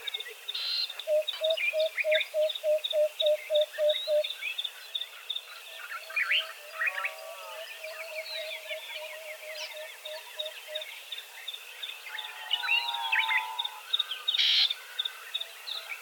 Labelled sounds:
Common Whitethroat (Curruca communis)
- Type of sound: cattle
- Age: adult
- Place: City of Matlosana (near Hauptsrus), Southern DC, North West, South Africa
- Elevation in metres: 1500
- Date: 2020-12-24 05:00
- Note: Calling from thick bush around water. Early morning